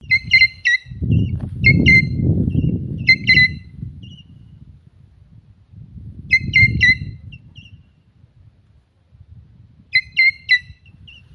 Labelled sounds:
Buff-crested Bustard (Lophotis gindiana)
- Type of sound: song
- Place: Near Lemala mpingo ridge lodge, Tarangire Np, Tanzania
- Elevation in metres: 1200
- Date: 2022-01-07 14:23